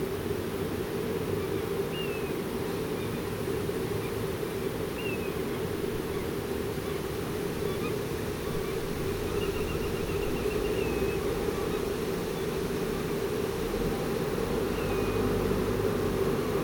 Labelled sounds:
Bar-tailed Godwit (Limosa lapponica)
- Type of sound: nocturnal flight call
- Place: Wendlohstraße (near Hamburg), Hamburg, Germany
- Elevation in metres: 10
- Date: 2020-08-10 22:30